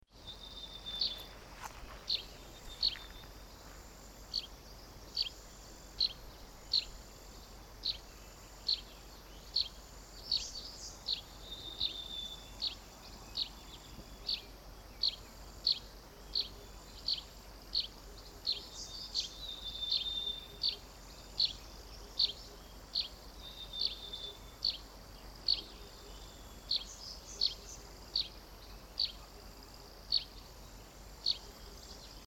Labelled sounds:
Black-throated Prinia (Prinia atrogularis)
- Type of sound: call
- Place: Yuksom, West Sikkim, Sikkim, India
- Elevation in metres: 1600
- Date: 2016-05-11 09:33